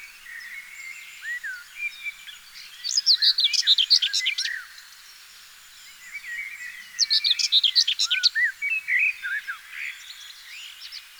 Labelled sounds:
Common Whitethroat (Curruca communis)
- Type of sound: song